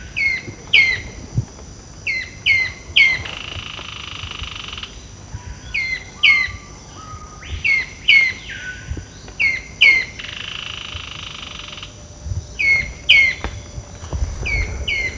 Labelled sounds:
Eastern Woodhaunter (Automolus subulatus)
- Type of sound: song
- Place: Cocha Cashu Biological Station, Manu National Park, Peru
- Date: 2001-08-24
- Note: Response to playback. Bird approached on playback. several bursts; rate increased and trill added in response to playback of song. Habitat: Evergreen lowland forest, Flood plain forest. Ref: CC4A69